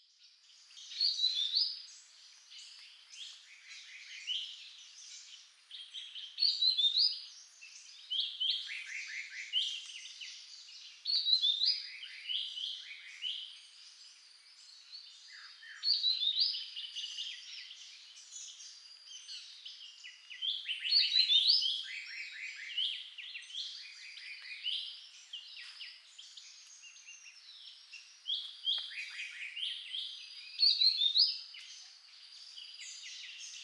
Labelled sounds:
Grey-headed Canary-flycatcher (Culicicapa ceylonensis)
- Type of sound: song
- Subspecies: calochrysea
- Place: Phou Phanang (SW slope), Vientiane Prefecture, Laos
- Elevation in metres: 300
- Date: 2021-10-24 07:15
- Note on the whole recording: Drongo sp. (Ashy or one of the Racket-tailed sp.?)